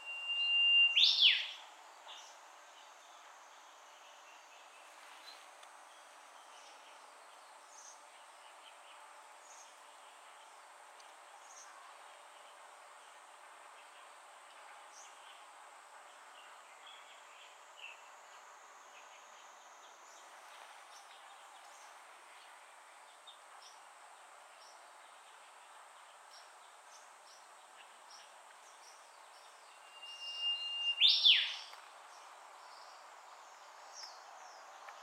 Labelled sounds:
Brown-flanked Bush Warbler (Horornis fortipes)
- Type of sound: song